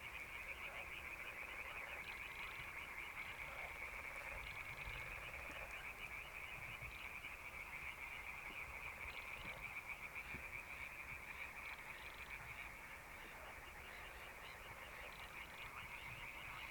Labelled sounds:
Baillon's Crake (Zapornia pusilla)
- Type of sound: song